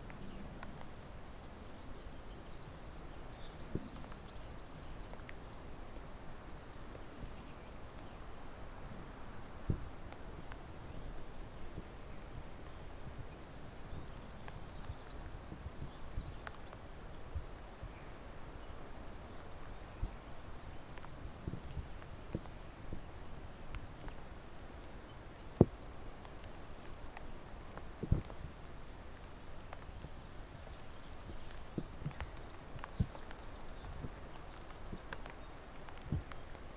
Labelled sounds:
Goldcrest (Regulus regulus)
- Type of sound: song
- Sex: male
- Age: adult
- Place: Peyreget F-64-Laruns, France
- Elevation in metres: 1750
- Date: 2021-06-23 15:30
- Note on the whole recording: Two males singing at 100 m from a nest where chicks were fed by adults in a Pinus uncinata (10 meters high)